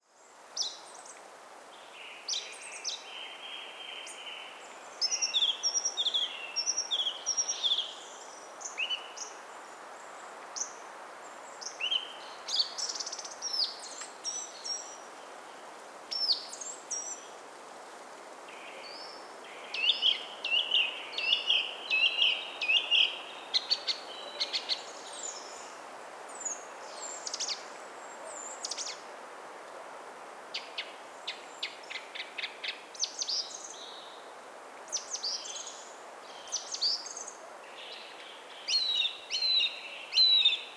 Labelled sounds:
Song Thrush (Turdus philomelos)
- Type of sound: song
- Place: Fridefont, Cantal, Auvergne Rhône-Alpes, France
- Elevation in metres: 800
- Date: 2016-03-21 18:25